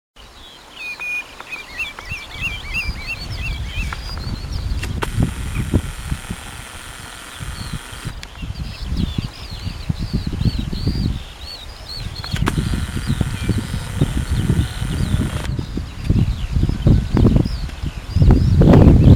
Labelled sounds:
Common Redshank (Tringa totanus)
- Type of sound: flight call, song
- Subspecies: totanus
- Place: Toky, Pidvolochys'kyi district, Ternopil's'ka oblast, Ukraine
- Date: 2017-03-23 10:30